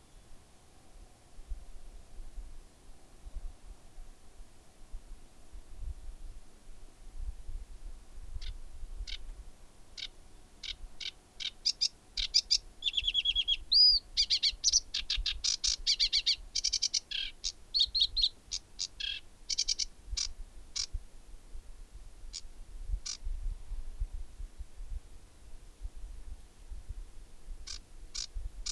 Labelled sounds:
Sedge Warbler (Acrocephalus schoenobaenus)